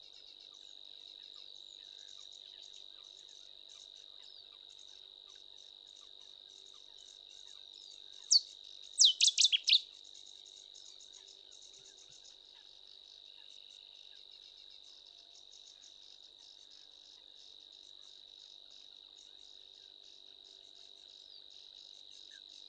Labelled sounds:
Cetti's Warbler (Cettia cetti)
- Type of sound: song